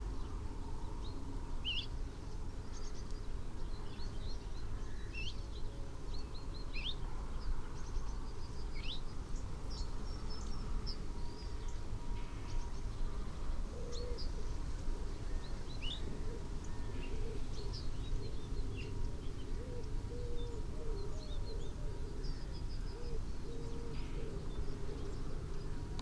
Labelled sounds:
Willow Warbler (Phylloscopus trochilus)
- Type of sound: call
- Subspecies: trochilus
- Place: Ryedale District, (near Helperthorpe), North Yorkshire, England, United Kingdom
- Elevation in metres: 80
- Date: 2019-07-26 05:54